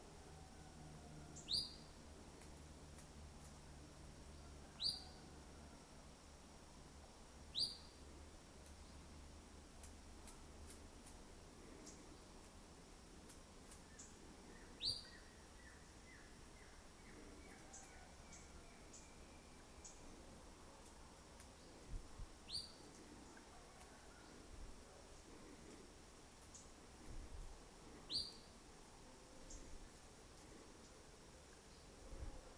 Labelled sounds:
La Sagra's Flycatcher (Myiarchus sagrae)
- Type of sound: call
- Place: W side of Palpite, N of Playa Larga, Zapata, Cuba
- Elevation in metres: 3
- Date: 2010-12-07 09:33